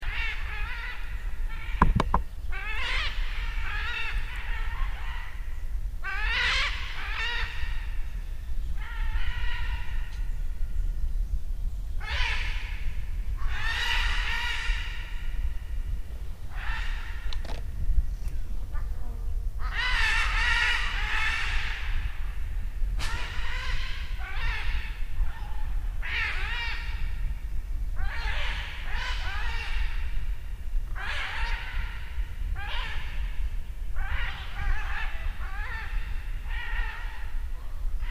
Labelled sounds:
Military Macaw (Ara militaris)
- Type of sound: alarm call
- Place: Salvador Mazza, Argentina
- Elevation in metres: 600
- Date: 2013-01-23 11:00